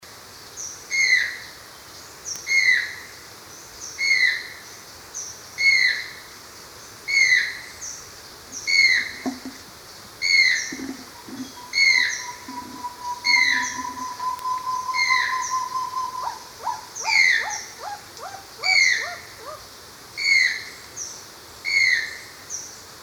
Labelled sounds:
Channel-billed Toucan (Ramphastos vitellinus)
- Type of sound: song
- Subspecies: culminatus
- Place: Napo: km 11.6 Narupa-Loreto road, Ecuador
- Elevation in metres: 1350
- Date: 1994-01-08 6:40